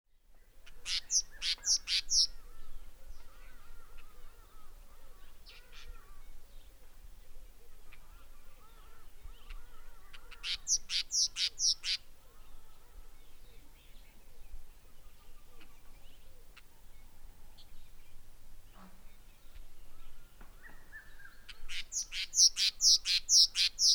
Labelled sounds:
Southern Black Tit (Melaniparus niger)
- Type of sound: call
- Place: Monk's Cowl, Drakensberg, KwaZulu-Natal, South Africa
- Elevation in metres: 1500
- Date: 2015-11-23 06:00
- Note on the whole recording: A pair of adults with 2 juveniles moving around in a pocket of trees in the camp at Monk's Cowl. Also wing flapping noises